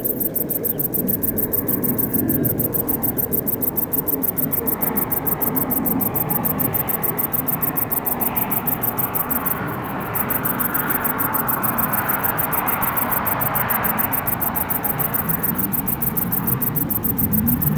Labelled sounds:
Sepia Bush-cricket (Sepiana sepium)
- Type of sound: calling song
- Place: Sardinia, Fonni, Monte Spada, loc1, Italy
- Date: 1999-07-30